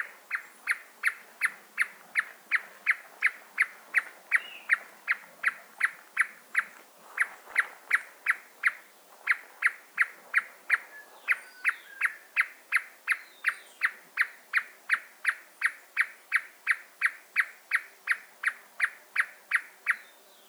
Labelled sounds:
Blackish Tapaculo (Scytalopus latrans)
- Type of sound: call